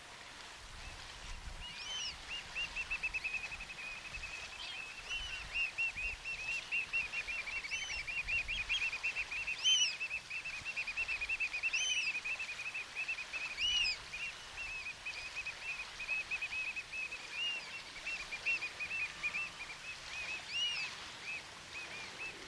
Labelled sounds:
American Oystercatcher (Haematopus palliatus)
- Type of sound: call
- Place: Near Short Beach Island, Jones Beach State Park, New York, United States
- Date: 2014-08-19 19:55
- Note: Calls from 2 or 3 oystercatchers on the island. Cut off because of noise at the Coast Guard station